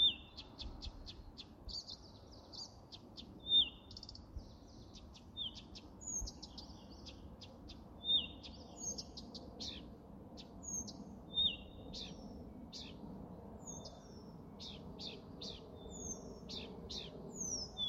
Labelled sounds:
Blyth's Reed Warbler (Acrocephalus dumetorum)
- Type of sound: song